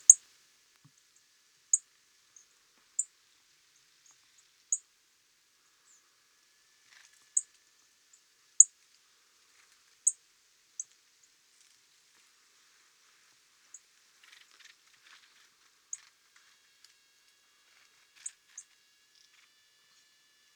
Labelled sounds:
Little Bunting (Emberiza pusilla)
- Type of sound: call
- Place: Argalant, Töv, Mongolia
- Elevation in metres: 1200
- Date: 2022-09-10 08:00